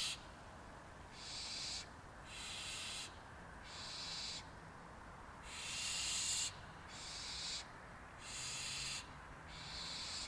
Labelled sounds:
Western Barn Owl (Tyto alba)